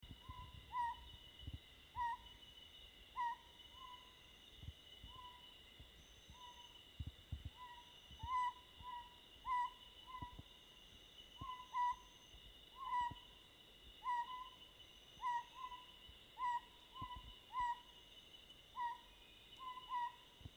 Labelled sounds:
Sao Tome Scops Owl (Otus hartlaubi)
- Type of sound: duet, song
- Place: between R. Porco & R. São Tome, Príncipe, Sao Tome
- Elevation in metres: 190
- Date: 2019-07-26 19:00
- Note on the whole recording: Recording not modified. Native forest. 19:00 GMT